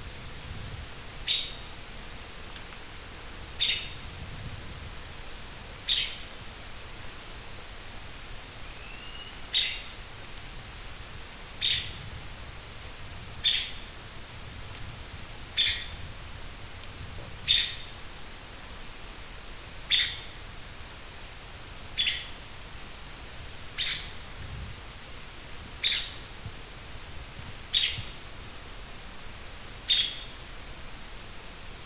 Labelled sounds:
White-spotted Woodpecker (Veniliornis spilogaster)
- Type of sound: call